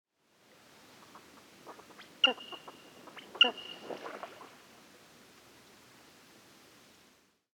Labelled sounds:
Pink-eared Duck (Malacorhynchus membranaceus)
- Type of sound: song
- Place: Mount Wood Homestead area, Sturt NP, New South Wales, Australia
- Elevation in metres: 130
- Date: 2020-08-28 21:30